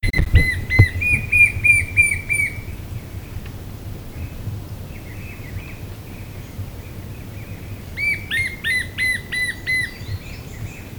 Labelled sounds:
White-shouldered Fire-eye (Pyriglena leucoptera)
- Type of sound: song
- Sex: male
- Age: adult
- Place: Reserva Biológica Municipal Poço D'Anta, Juiz de Fora, MG., Brazil
- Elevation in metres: 850
- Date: 2021-09-23 11:38